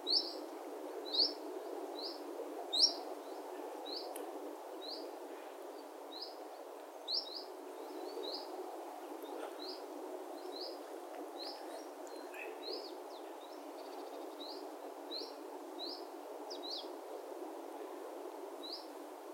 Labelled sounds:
Common Chiffchaff (Phylloscopus collybita)
- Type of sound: call